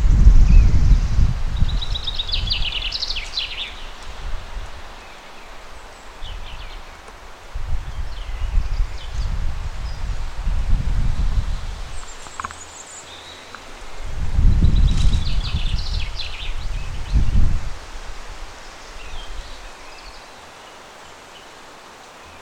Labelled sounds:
Common Chaffinch (Fringilla coelebs)
- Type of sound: song